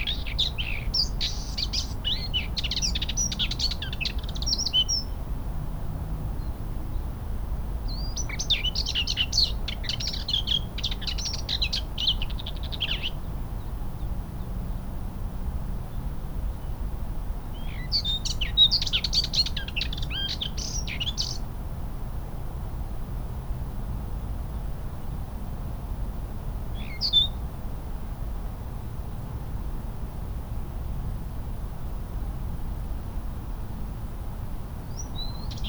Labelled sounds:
Eastern Subalpine Warbler (Curruca cantillans)
- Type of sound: song